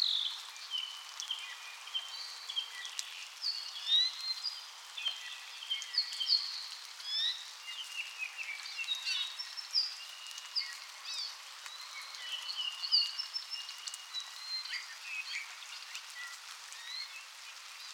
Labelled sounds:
Iiwi (Drepanis coccinea)
- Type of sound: song